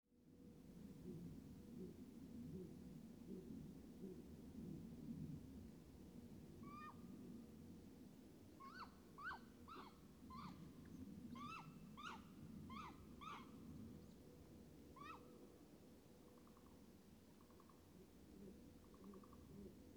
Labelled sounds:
Great Grey Owl (Strix nebulosa)
- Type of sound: Contact/begging call between a pair on nest
- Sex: female, male
- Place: Västra Götalands län, Sweden
- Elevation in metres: 90
- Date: 2017-05-17 23:31